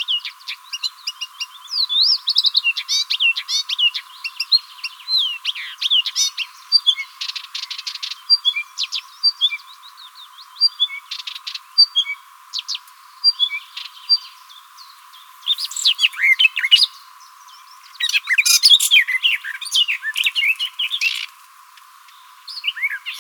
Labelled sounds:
Blyth's Reed Warbler (Acrocephalus dumetorum)
- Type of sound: song